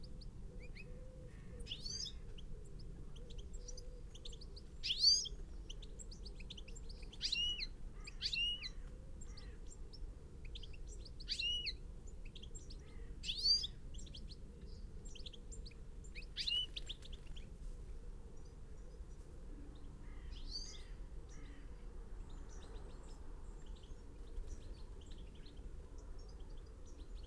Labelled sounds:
European Goldfinch (Carduelis carduelis)
- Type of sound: call, flight call
- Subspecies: carduelis
- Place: Ryedale District (near Helperthorpe), North Yorkshire, England, United Kingdom
- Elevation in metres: 80
- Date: 2018-08-03 05:48